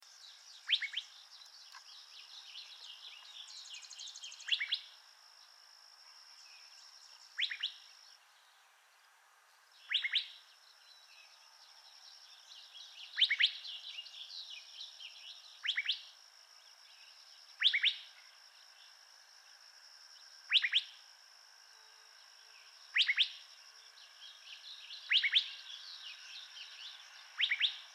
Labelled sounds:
Curve-billed Thrasher (Toxostoma curvirostre)
- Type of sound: call
- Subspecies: celsum
- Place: Guadalupe Canyon, Peloncillo Mountains, Cochise County, Arizona, United States
- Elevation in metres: 1200
- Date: 2020-08-06 06:31
- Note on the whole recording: different from recorded earlier--no 2; not seen